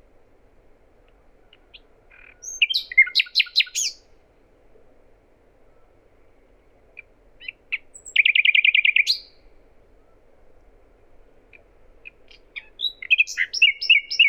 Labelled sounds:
Common Nightingale (Luscinia megarhynchos)
- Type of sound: song